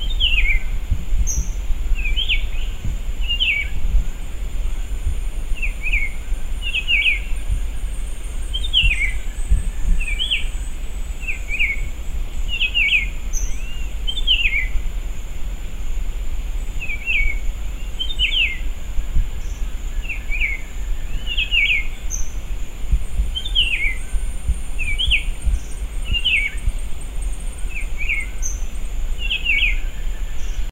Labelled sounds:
Buff-throated Saltator (Saltator maximus)
- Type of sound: song